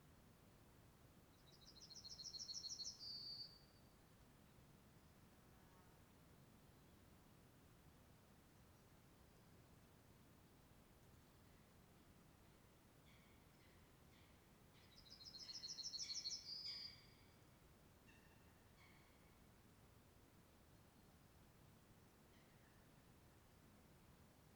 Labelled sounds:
Yellowhammer (Emberiza citrinella)
- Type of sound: song